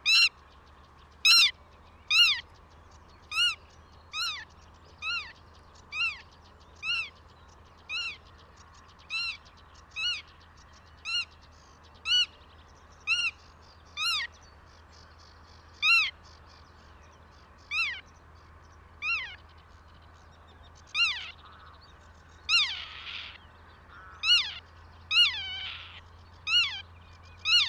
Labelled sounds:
Black-tailed Godwit (Limosa limosa)